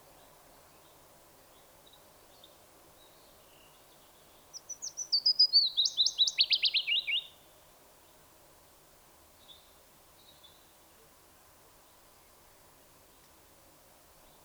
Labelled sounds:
Willow Warbler (Phylloscopus trochilus)
- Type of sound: song